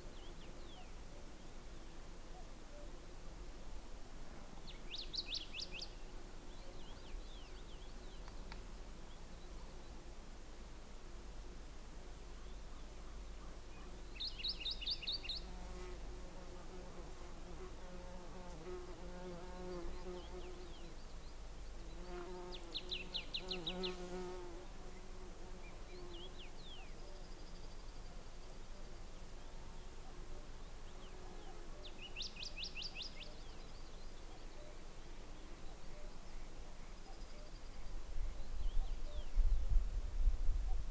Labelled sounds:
Dusky Warbler (Phylloscopus fuscatus)
- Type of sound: song